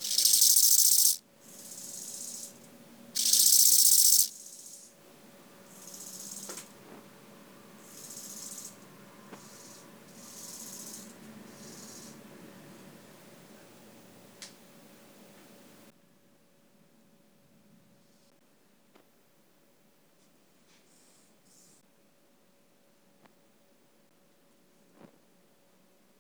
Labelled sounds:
Eisentraut's Bow-winged Grasshopper (Chorthippus eisentrauti)
- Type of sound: calling song